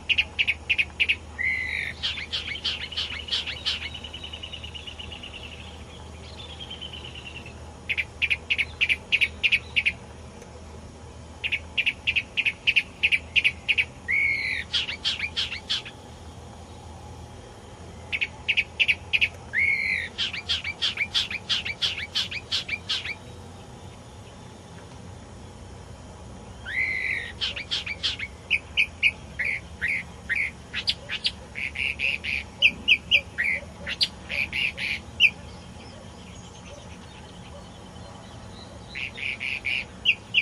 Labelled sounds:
Chalk-browed Mockingbird (Mimus saturninus)
- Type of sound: song